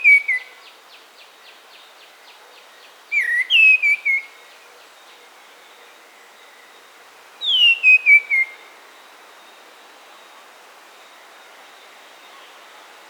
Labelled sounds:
Spotted Ground Thrush (Geokichla guttata)
- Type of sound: song